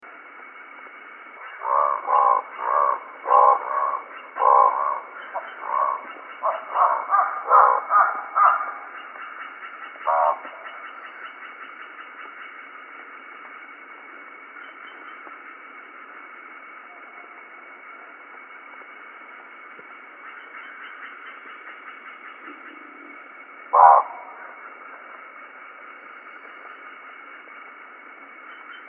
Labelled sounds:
Biak Scops Owl (Otus beccarii)
- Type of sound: duet, song
- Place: Biak Island, Indonesia
- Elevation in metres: 30
- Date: 2009-07-21